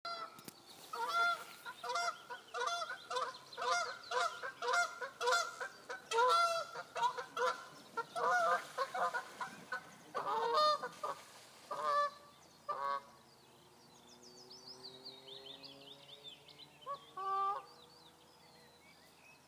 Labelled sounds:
Canada Goose (Branta canadensis)
- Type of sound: call, flight call
- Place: Newark and Sherwood District, Nottinghamshire, England, United Kingdom
- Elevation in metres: 40
- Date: 2014-05-15 18:30